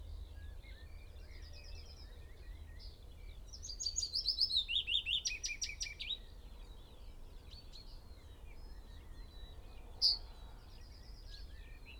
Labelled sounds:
Willow Warbler (Phylloscopus trochilus)
- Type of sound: song
- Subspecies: trochilus
- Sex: male
- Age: adult
- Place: Ryedale District, (near West Lutton), North Yorkshire, England, United Kingdom
- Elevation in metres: 100
- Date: 2021-05-11 06:39
- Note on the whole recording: Willow warbler song ... dpa 4060s clipped to a bag wedged in the fork of a tree to Zoom H5 ... unattended extended unedited recording ... background noise